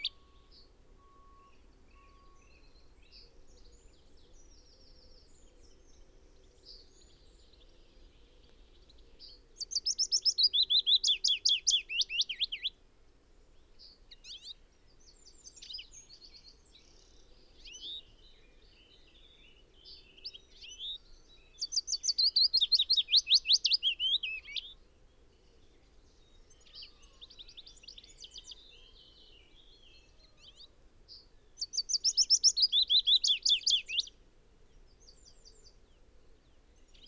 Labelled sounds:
Willow Warbler (Phylloscopus trochilus)
- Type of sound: song